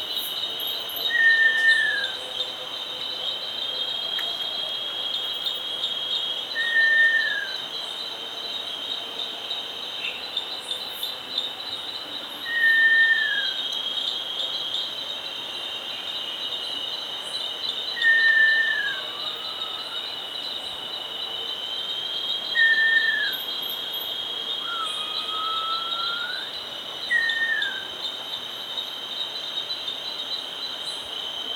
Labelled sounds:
Javan Frogmouth (Batrachostomus javensis)
- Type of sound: song